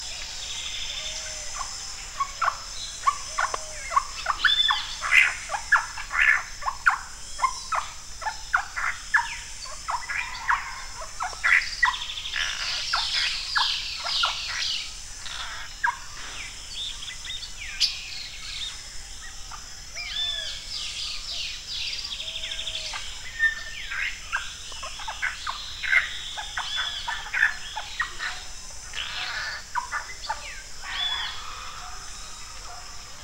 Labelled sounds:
Bicolored Wren (Campylorhynchus griseus)
- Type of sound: song
- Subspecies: minor
- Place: Finca Vuelta Larga, Sucre, Venezuela
- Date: 2003-07-29 07:00
- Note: ID certainty 100%. (Archiv. tape 173 side A track 28 seq. A)